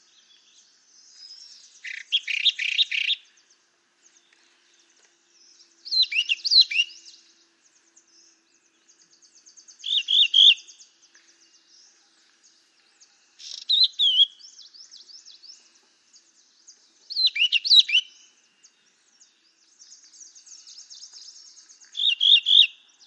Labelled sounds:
Firethroat (Calliope pectardens)
- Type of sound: song